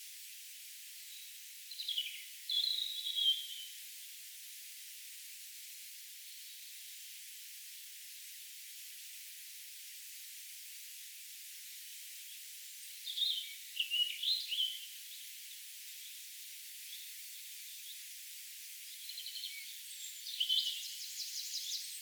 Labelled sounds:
European Robin (Erithacus rubecula)
- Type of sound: song
- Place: Near Neuburg an d. Donau, Germany
- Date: 2015-05-09 13:30
- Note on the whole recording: "part 3 of 4" -- in mixed forest --10 km south of 'Neuburg/Donau Bavaria'-- sound was trapped!! ...."Vielen Dank an Hr. Maximilian R., der meinen recorder Vorort brachte!" >> "part 1" of this cut is XC248072 --- "part 2" is XC248073